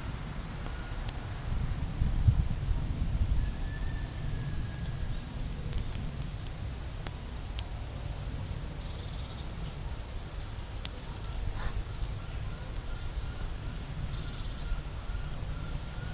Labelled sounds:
Short-toed Treecreeper (Certhia brachydactyla)
- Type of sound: call